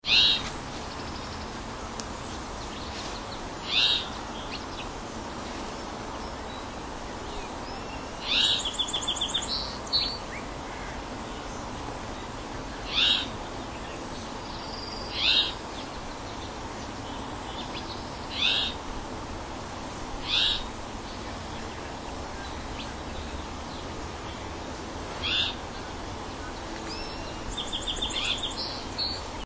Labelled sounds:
Spotted Towhee (Pipilo maculatus)
- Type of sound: call
- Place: Uplands Park, Oak Bay, Vancouver Island, British Columbia, Canada
- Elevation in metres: 10
- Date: 2011-06-17 14:00
- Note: Distinctive dialect of Spotted Towhee calls in this area, including the surrounding several kilometre radius, compared to what is typical in surrounding areas of southern Vancouver Island